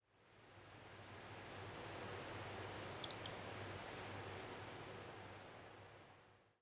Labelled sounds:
Common Sandpiper (Actitis hypoleucos)
- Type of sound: nocturnal flight call
- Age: adult
- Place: Baix Ebre (near L'Ametlla de Mar), Tarragona, Catalunya, Spain
- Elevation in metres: 20
- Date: 2023-04-27 04:00